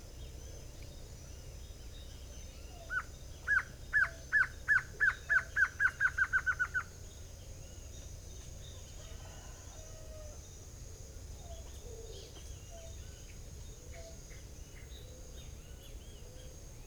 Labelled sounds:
Glossy Antshrike (Sakesphorus luctuosus)
- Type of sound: song
- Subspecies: araguayae
- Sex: male
- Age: adult
- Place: Parauapebas, Pará, Brazil
- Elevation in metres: 260
- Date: 2022-06-26 11:36